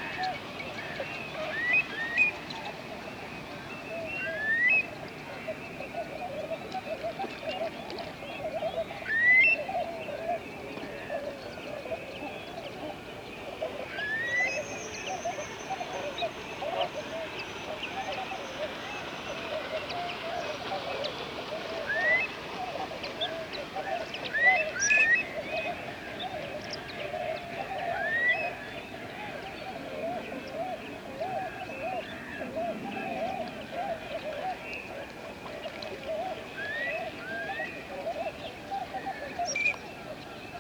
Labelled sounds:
Eurasian Curlew (Numenius arquata)
- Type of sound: nocturnal flight call